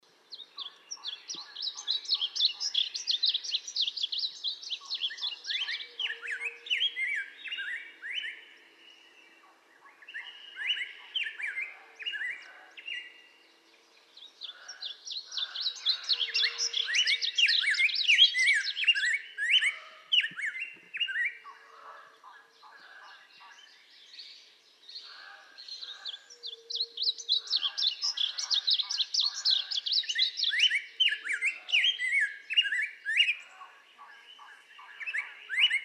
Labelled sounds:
Varied Bunting (Passerina versicolor)
- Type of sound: song
- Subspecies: dickeyae
- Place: Minas Nuevas, Álamos, Sonora, Mexico
- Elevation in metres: 400
- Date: 2018-07-20 05:38
- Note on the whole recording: Arroyo Aguamarina